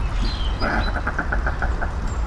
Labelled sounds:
Common Merganser (Mergus merganser)
- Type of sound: call
- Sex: female
- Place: Chavannes-près-Renens, Lausanne, Vaud, Switzerland
- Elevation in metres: 380
- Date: 2016-12-24 09:00
- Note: während der Balz bei den Weibchen zu hören